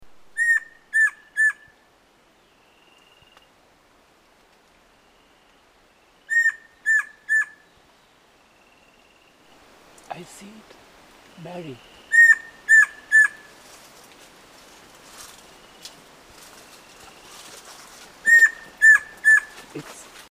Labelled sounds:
Red-and-white Antpitta (Grallaria erythroleuca)
- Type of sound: song
- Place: Manu Road (tunnels), Peru
- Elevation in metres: 2600
- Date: 2009-11-19 6:00